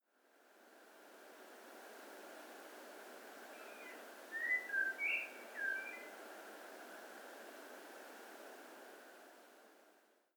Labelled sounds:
Common Blackbird (Turdus merula)
- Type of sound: song
- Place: Tychy Hetmańska (near Tychy), Tychy, śląskie, Poland
- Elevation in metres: 260
- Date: 2020-05-17 01:46